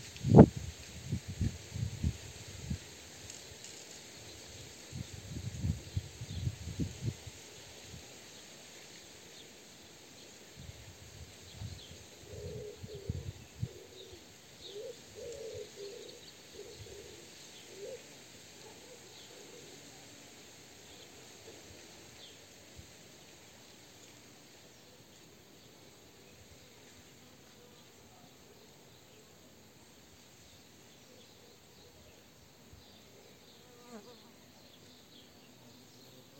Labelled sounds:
Common Wood Pigeon (Columba palumbus)
- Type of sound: song